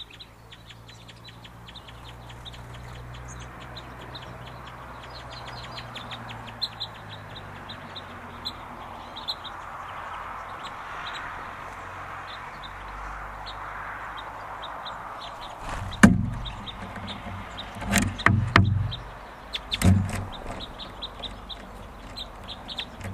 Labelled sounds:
Red Crossbill (Loxia curvirostra)